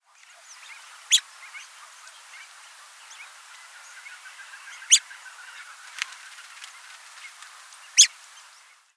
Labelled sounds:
Diuca Finch (Diuca diuca)
- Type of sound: call
- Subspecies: diuca
- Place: Laguna Batuco, Región Metropolitana, Chile
- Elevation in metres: 480
- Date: 2017-05-07 10:00